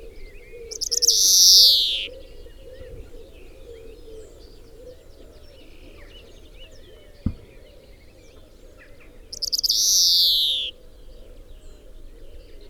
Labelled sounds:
European Greenfinch (Chloris chloris)
- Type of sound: call